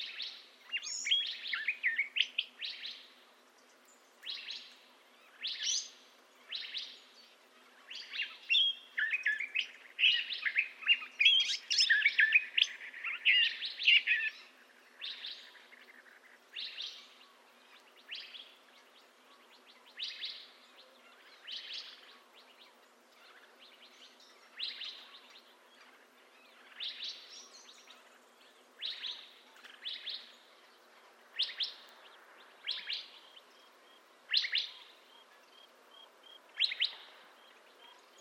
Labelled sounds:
Curve-billed Thrasher (Toxostoma curvirostre)